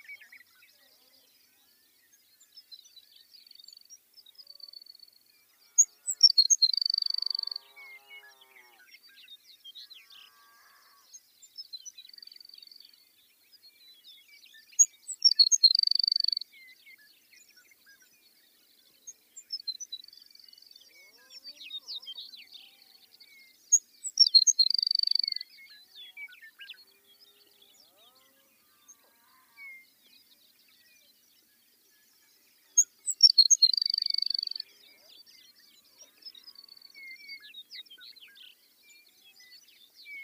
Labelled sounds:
Baird's Sparrow (Centronyx bairdii)
- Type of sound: song